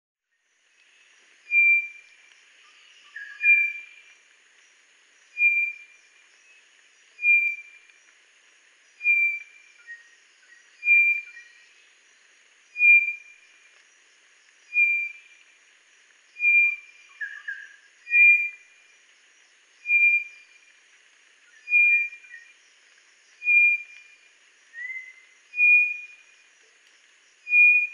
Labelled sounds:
Maroon-breasted Philentoma (Philentoma velata)